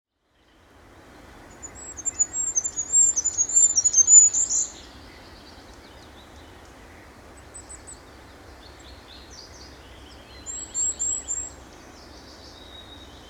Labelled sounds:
Goldcrest (Regulus regulus)
- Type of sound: song
- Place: Berg Municipality, Jamtland County, Sweden
- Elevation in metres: 750
- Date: 2022-06-01 05:00